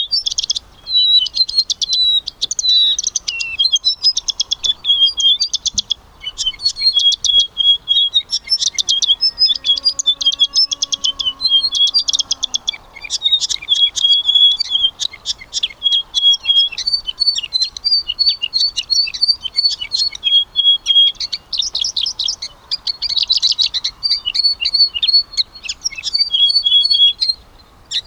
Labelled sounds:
Melodious Lark (Mirafra cheniana)